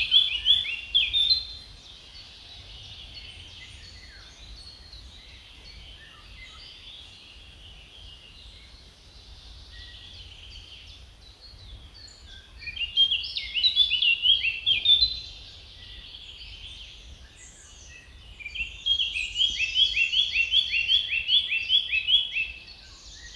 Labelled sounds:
Eurasian Blackcap (Sylvia atricapilla)
- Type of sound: song